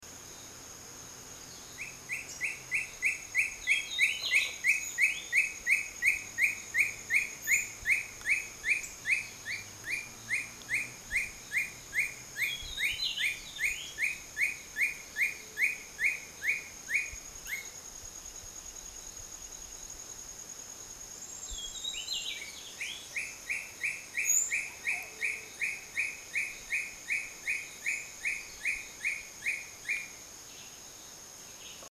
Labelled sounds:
Cocoa Woodcreeper (Xiphorhynchus susurrans)
- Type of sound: subsong
- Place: Nagatac, Magallanes, San Ramón, Provincia de Alajuela, Costa Rica
- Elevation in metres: 700
- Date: 2018-05-01 08:30